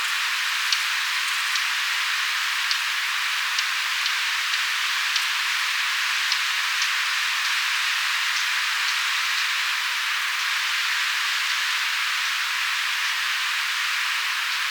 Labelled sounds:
Dusky Warbler (Phylloscopus fuscatus)
- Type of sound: call